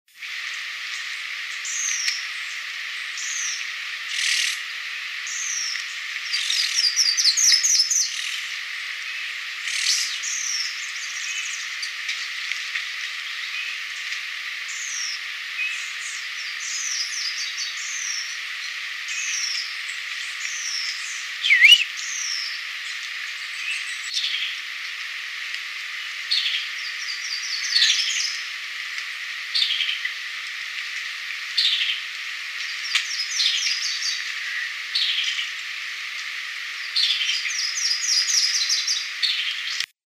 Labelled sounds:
Summer Tanager (Piranga rubra)
- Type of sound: song
- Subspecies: rubra
- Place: Reserva Biológica Bosque de Paz, Cordillera Central, Alajuela, Costa Rica
- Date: 2008-11-16